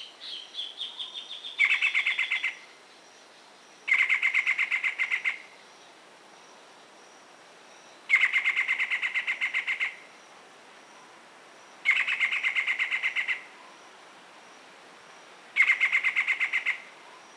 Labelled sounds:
Goeldi's Antbird (Percnostola goeldii)
- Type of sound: alarm call